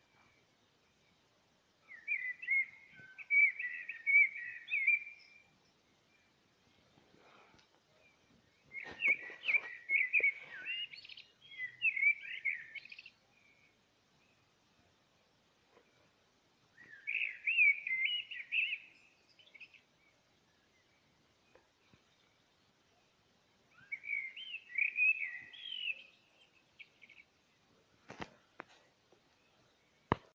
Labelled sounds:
Common Blackbird (Turdus merula)
- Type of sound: song